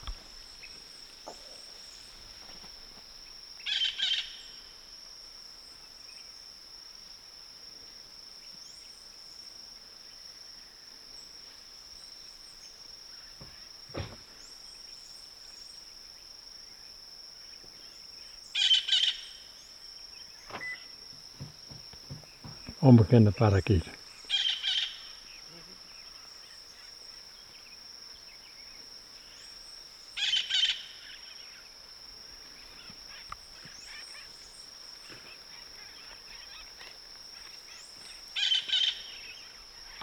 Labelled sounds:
White-eyed Parakeet (Psittacara leucophthalmus)
- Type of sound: flight call
- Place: South of Palermo, Bolivia
- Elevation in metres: 190
- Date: 2021-05-13 06:57